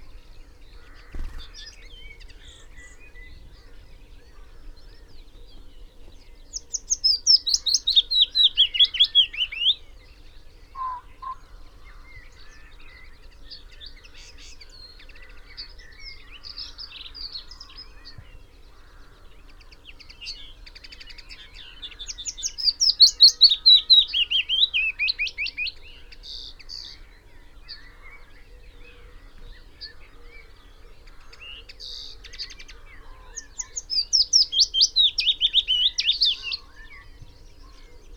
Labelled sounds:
Willow Warbler (Phylloscopus trochilus)
- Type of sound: song